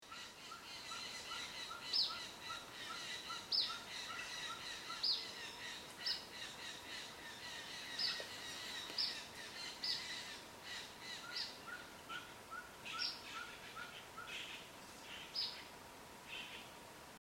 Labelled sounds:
Bushy-crested Jay (Cyanocorax melanocyaneus)
- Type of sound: call
- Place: Parque Nacional Sierra de Agalta, sector Talgua-La Florida, Honduras
- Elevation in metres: 900
- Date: 2014-02-12 13:30